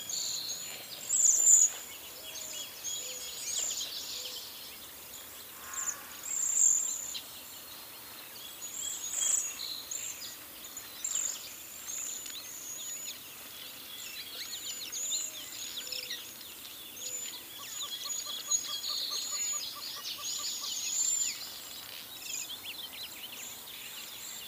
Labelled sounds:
Cedar Waxwing (Bombycilla cedrorum)